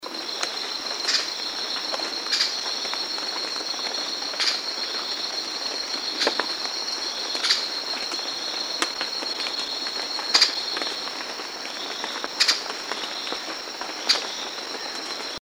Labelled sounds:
Cinnamon-rumped Foliage-gleaner (Philydor pyrrhodes)
- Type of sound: call
- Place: Reserva Extrativista Alto Juruá. Pedra Pintada, Brazil
- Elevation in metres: 240
- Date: 1999-09-16 17:20
- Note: várzea forest edge